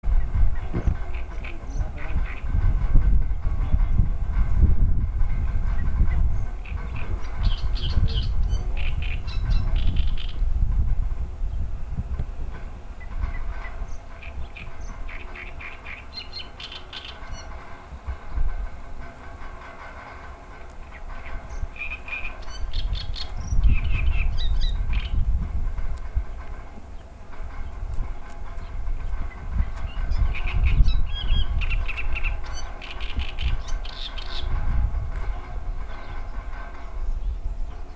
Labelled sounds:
Great Reed Warbler (Acrocephalus arundinaceus)
- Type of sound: song
- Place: dehesa de abajo, puebla del río, sevilla, andalucía, Spain
- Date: 2014-06-01